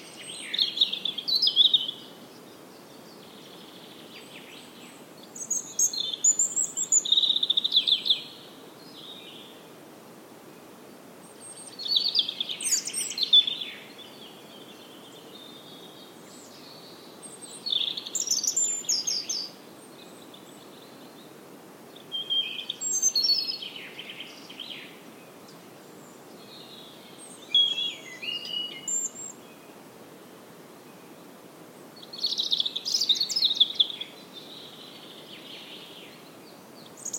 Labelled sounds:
European Robin (Erithacus rubecula)
- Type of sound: song